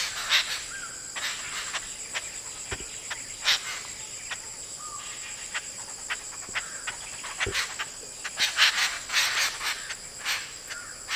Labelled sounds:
Jungle Babbler (Argya striata)
- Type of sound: call